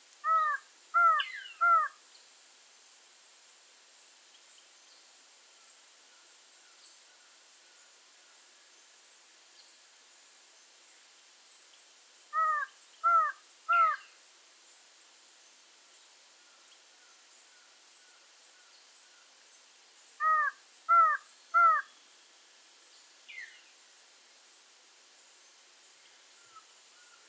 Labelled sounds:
White-shouldered Antshrike (Thamnophilus aethiops)